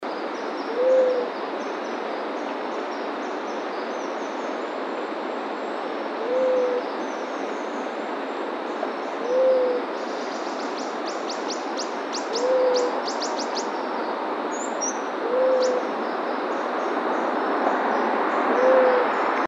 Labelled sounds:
Mindanao Bleeding-heart (Gallicolumba crinigera)
- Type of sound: song
- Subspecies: leytensis
- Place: Near waterfall trail, Samar National Park, Eastern Visayas, Philippines
- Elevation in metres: 190
- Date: 2020-02-21 11:47
- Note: Seemed to be calling on or very close to the ground, and within 5-10m. A very quiet song